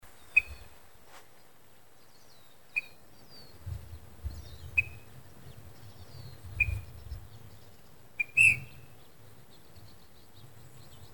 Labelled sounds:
Ash-throated Flycatcher (Myiarchus cinerascens)
- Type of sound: call
- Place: Trabuco Canyon, Orange County, California, United States
- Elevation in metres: 400
- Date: 2015-05-19 17:30
- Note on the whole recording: This adult was about 6 feet off the ground and its typical behavior of a flycatcher was to perch and call, nab its prey and fly back to relatively the same position. This ATFL was seen at the same location about 7 days previously